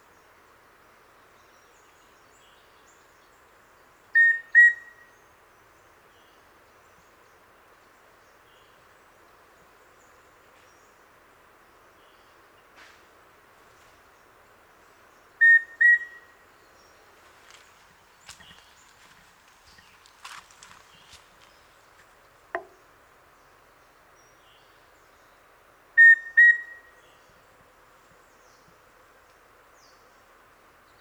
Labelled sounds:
Rufous-breasted Antthrush (Formicarius rufipectus)
- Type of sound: song